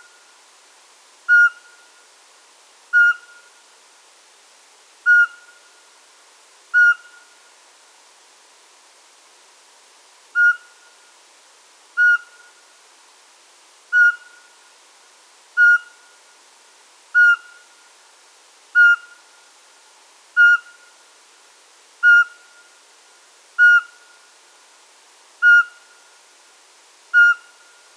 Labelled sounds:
Eurasian Pygmy Owl (Glaucidium passerinum)
- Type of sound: song